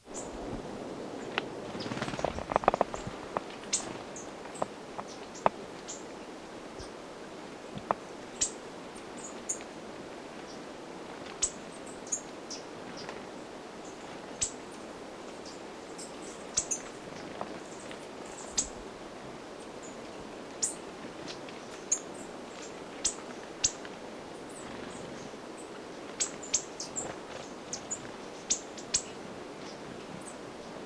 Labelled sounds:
Grey-hooded Bush Tanager (Cnemoscopus rubrirostris)
- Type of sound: call
- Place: Huila, San Agustín, Reserva Los Yalcones, El Palmar. Interfluvio Quebrada El Palmar - Rio Balseros, Colombia
- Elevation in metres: 2500
- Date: 2005-08-14 13:42